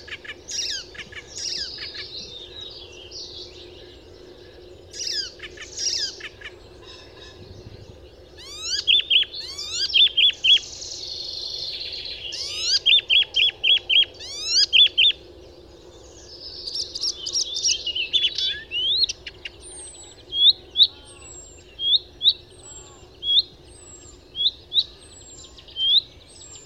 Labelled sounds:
Icterine Warbler (Hippolais icterina)
- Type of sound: song